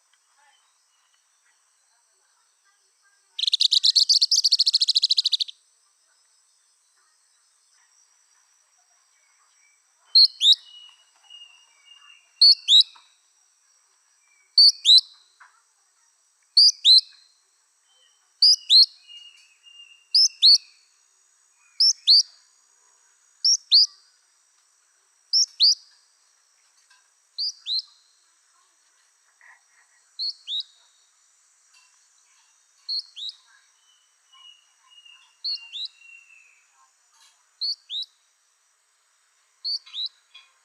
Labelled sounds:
Hodgson's Hawk-Cuckoo (Hierococcyx nisicolor)
- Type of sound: song